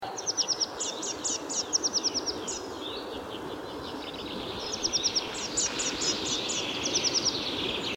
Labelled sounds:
Eurasian Blue Tit (Cyanistes caeruleus)
- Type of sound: song
- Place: Radojewo, Wielkopolskie Voivodeship, Poland
- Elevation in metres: 110
- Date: 2014-04-04 10:00